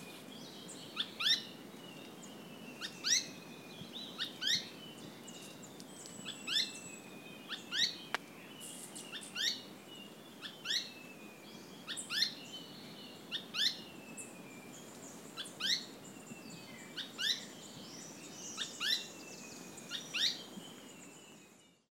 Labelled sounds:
Azara's Spinetail (Synallaxis azarae)
- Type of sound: song